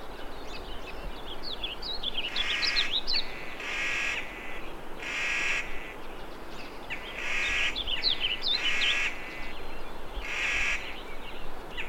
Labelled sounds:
Clark's Nutcracker (Nucifraga columbiana)
- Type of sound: call